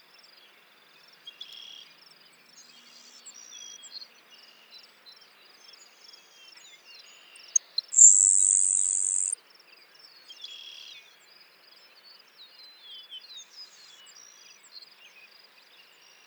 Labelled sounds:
Grasshopper Sparrow (Ammodramus savannarum)
- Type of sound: song